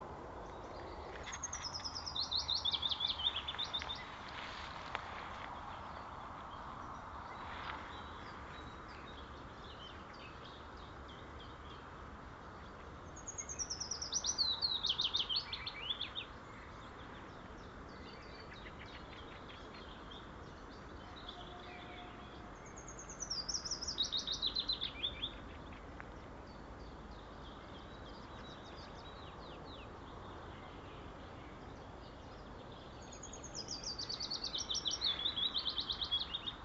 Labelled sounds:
Willow Warbler (Phylloscopus trochilus)
- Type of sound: song
- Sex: male
- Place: Cheboksary, gorod Cheboksary, Chuvashia, Russian Federation
- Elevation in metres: 180
- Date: 2013-05-04 08:30